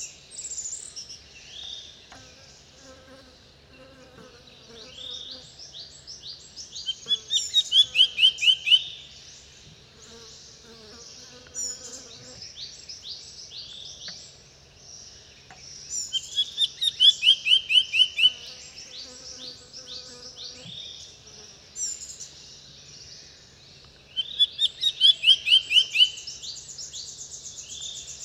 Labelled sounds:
Black-headed Cuckooshrike (Lalage melanoptera)